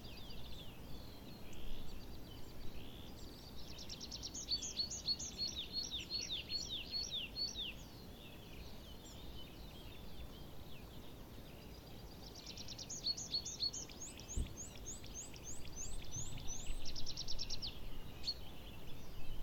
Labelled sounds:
Tree Pipit (Anthus trivialis)
- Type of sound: song